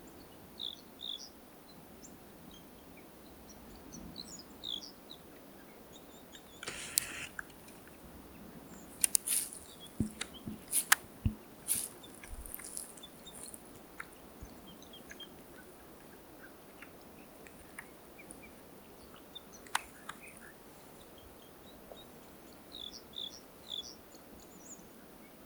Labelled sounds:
Parrot Crossbill (Loxia pytyopsittacus)
- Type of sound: song